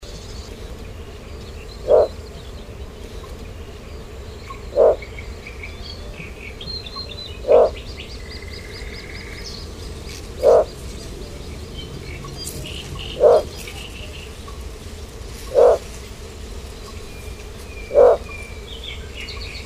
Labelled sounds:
Little Bittern (Ixobrychus minutus)
- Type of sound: song
- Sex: male
- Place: Concordia sulla Secchia, Provincia di Modena, Emilia-Romagna, Italy
- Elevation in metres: 10
- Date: 2017-06-21 08:33